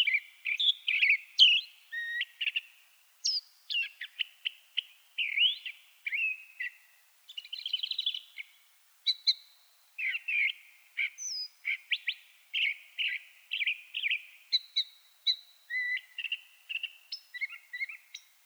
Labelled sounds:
Crissal Thrasher (Toxostoma crissale)
- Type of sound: song